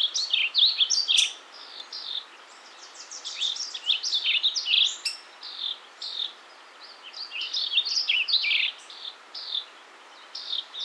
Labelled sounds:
Warbling Vireo (Vireo gilvus)
- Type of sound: song